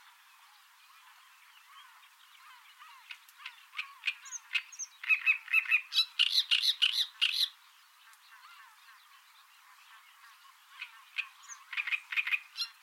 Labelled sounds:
Great Reed Warbler (Acrocephalus arundinaceus)
- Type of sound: song